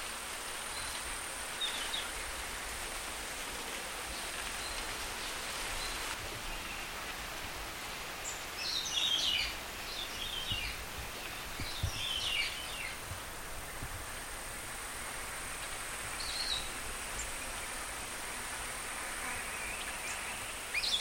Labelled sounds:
Moluccan Cuckooshrike (Coracina atriceps)
- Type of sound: call